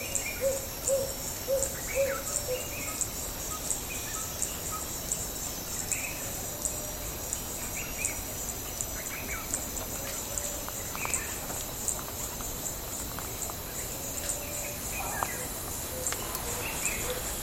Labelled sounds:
Narina Trogon (Apaloderma narina)
- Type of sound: song